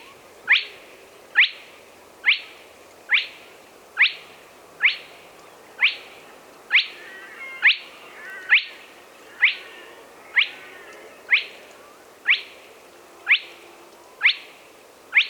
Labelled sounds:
Spotted Crake (Porzana porzana)
- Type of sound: song